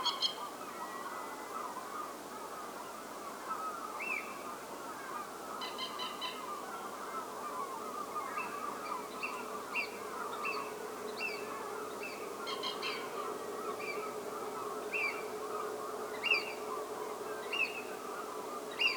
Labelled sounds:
Common Moorhen (Gallinula chloropus)